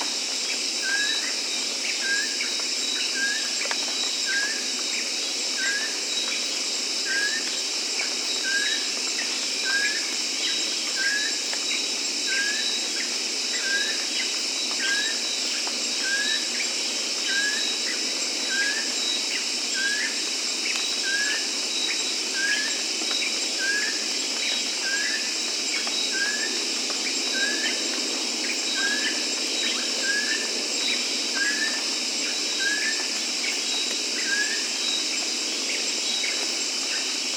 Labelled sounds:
Rufous-collared Kingfisher (Actenoides concretus)